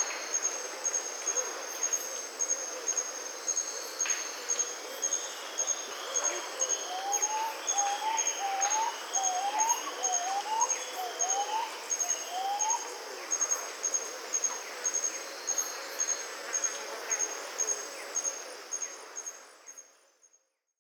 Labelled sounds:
Dwarf Fruit Dove (Ptilinopus nainus)
- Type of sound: song